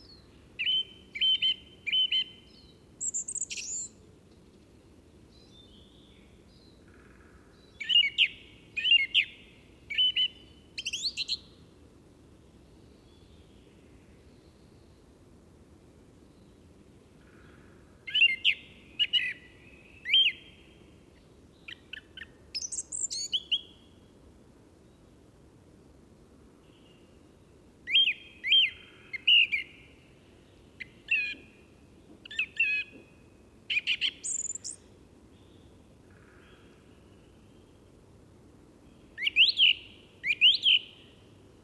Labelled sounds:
Song Thrush (Turdus philomelos)
- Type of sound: song